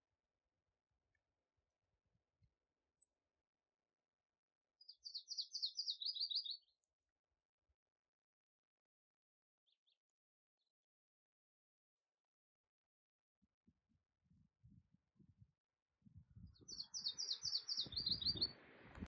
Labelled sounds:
Virginia's Warbler (Leiothlypis virginiae)
- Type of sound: song
- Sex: male
- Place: Ely, White Pine County, Nevada, United States
- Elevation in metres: 2300
- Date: 2021-06-14 08:04